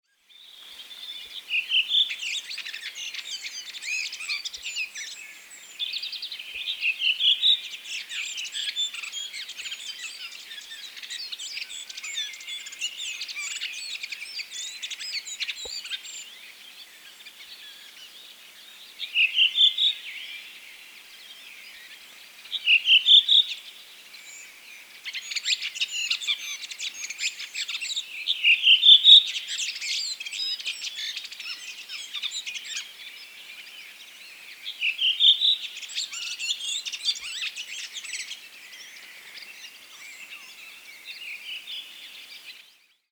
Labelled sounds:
Redwing (Turdus iliacus)
- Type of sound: song
- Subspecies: iliacus
- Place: Uppsala, Uppsala, Sweden
- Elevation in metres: 50
- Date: 2014-04-20 20:30